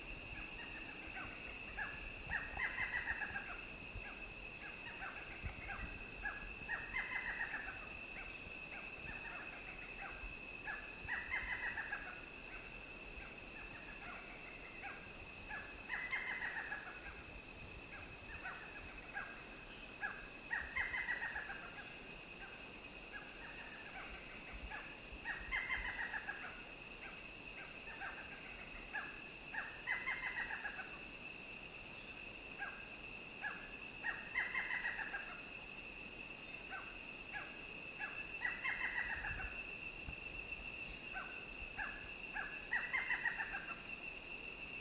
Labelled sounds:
Barred Forest Falcon (Micrastur ruficollis)
- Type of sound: song
- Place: Reserva El Jaguar, Jinotega, Nicaragua
- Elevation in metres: 1300
- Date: 2014-12-21 16:30
- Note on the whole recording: A duet in the cloud forest